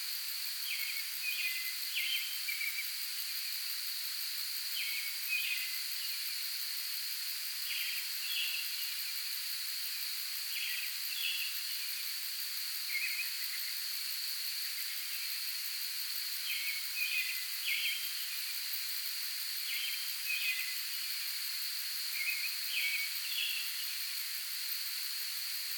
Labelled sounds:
American Robin (Turdus migratorius)
- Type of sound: song